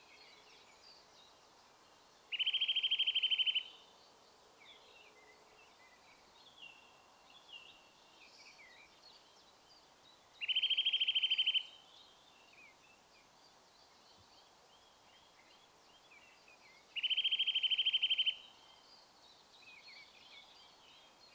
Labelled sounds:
Eurasian Nuthatch (Sitta europaea)